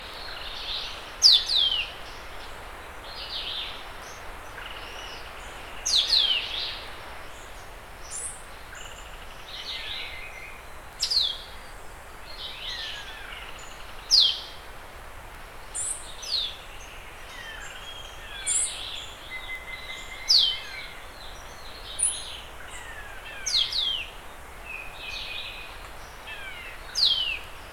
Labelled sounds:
Fulvous Shrike-Tanager (Lanio fulvus)
- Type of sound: song
- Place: Lower escalera, Bolivar, Venezuela
- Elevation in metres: 200
- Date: 2002-08-02 09:30
- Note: ID certainty 100%. (Archiv. tape 158 side B track 2 seq. A)